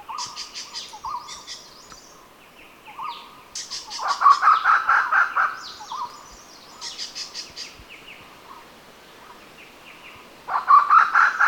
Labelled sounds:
Grey Peacock-Pheasant (Polyplectron bicalcaratum)
- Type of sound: call